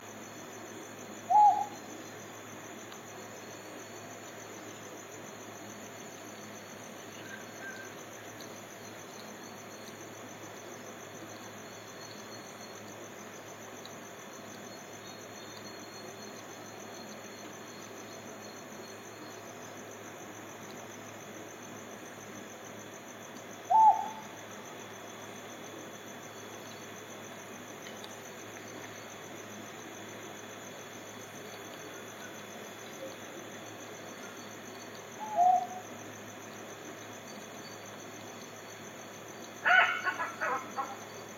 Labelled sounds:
Pemba Scops Owl (Otus pembaensis)
- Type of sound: song
- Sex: female, male
- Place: Bandarikuu, Ngezi south, Pemba Island, North Pemba Region, Tanzania
- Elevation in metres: 20
- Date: 2019-07-26 00:30
- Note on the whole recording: Zoom H5 EM-172 Operated by Ilaria Pretelli